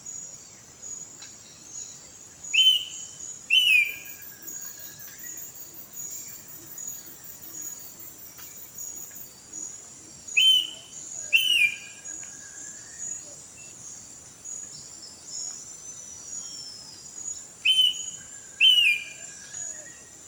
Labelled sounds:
Chestnut-backed Antbird (Poliocrania exsul)
- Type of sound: call